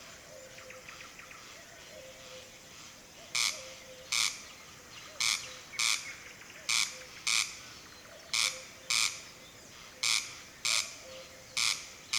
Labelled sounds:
Corn Crake (Crex crex)
- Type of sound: song